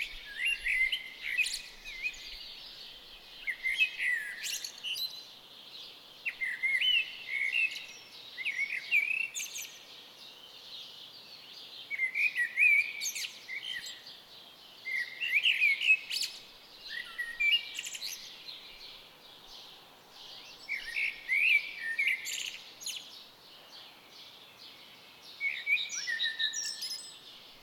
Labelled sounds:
Common Blackbird (Turdus merula)
- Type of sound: song